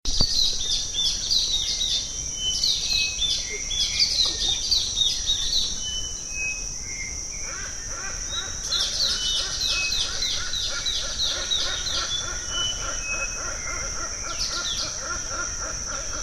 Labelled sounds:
White-chinned Prinia (Schistolais leucopogon)
- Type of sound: song
- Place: Kakamega Forest Reserve, Kenya
- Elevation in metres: 1600
- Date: 2012-04-07
- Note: Deep inside Rain Forest